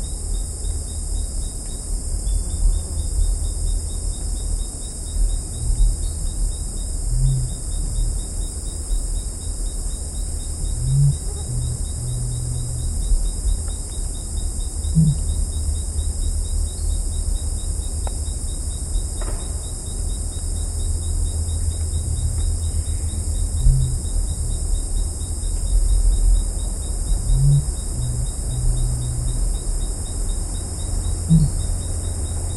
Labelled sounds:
Razor-billed Curassow (Mitu tuberosum)
- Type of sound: song